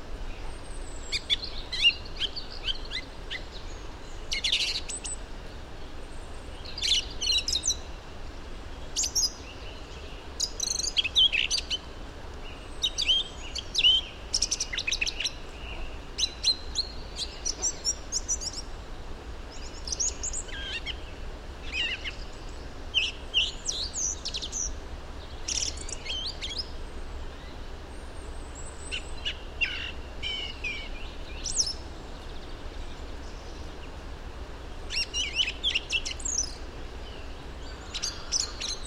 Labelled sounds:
Song Thrush (Turdus philomelos)
- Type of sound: song